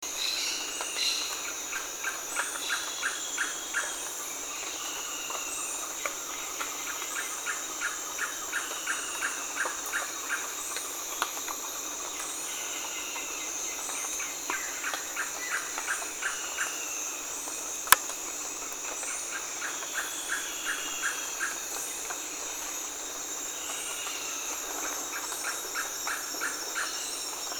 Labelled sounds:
Bamboo Foliage-gleaner (Anabazenops dorsalis)
- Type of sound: call, song
- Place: Purus River, Boca do Acre, State of Amazonas, Brazil
- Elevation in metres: 150
- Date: 2016-05-21 06:30
- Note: FCF01639 - Fonoteca Casa da Floresta